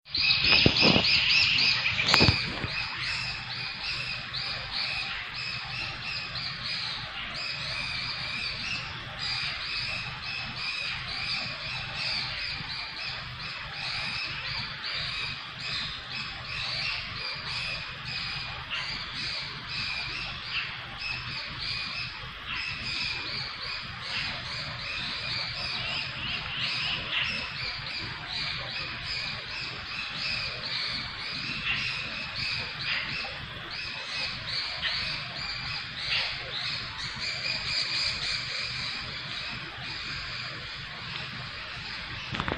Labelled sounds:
White-eared Barbet (Stactolaema leucotis)
- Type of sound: call
- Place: Mandegee farm, oloitoktok, Kenya
- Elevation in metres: 1500
- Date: 2020-10-27 9:56
- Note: Habitat:gallery forest,sound amplified